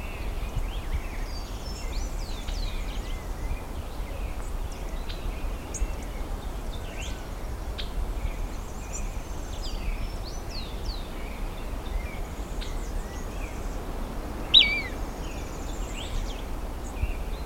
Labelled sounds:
Small-billed Elaenia (Elaenia parvirostris)
- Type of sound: call